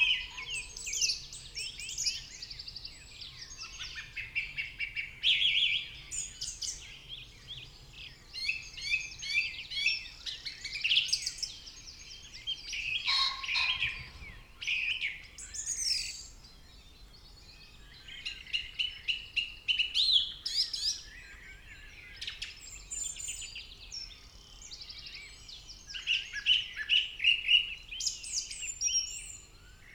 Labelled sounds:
Song Thrush (Turdus philomelos)
- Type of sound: song